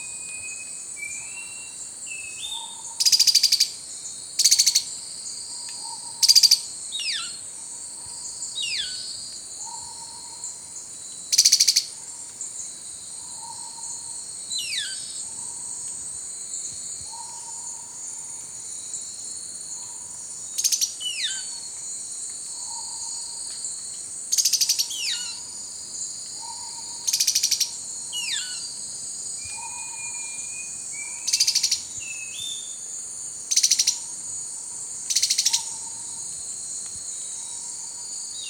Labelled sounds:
Spot-winged Antbird (Myrmelastes leucostigma)
- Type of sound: call